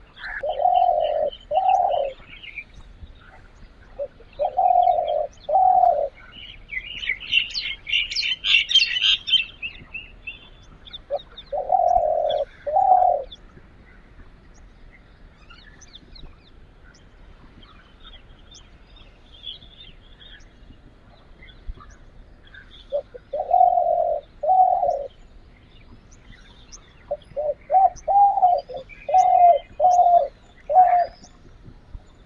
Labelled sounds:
Spotted Dove (Spilopelia chinensis)
- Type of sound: song
- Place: Calcutta, Tollygunge, India
- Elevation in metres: 15
- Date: 2011-11-29 5:45